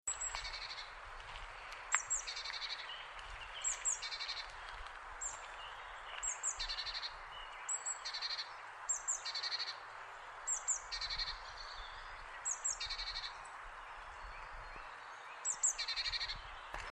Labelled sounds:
Marsh Tit (Poecile palustris)
- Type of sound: alarm call
- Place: Königstuhl Heidelberg, Germany
- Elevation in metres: 350
- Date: 2016-03-26 11:20